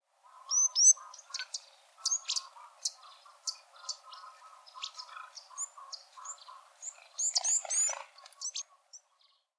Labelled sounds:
Blue Waxbill (Uraeginthus angolensis)
- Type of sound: call
- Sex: female, male
- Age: adult
- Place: City of Matlosana (near Klerksdorp), Southern DC, North West, South Africa
- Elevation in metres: 1400
- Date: 2021-07-25 09:00
- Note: Calling among bird party including Violet-eared waxbills